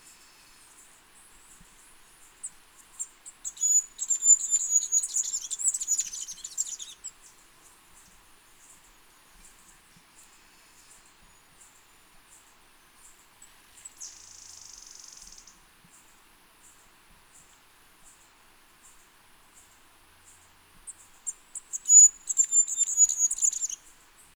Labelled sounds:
Masked Flowerpiercer (Diglossa cyanea)
- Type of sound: song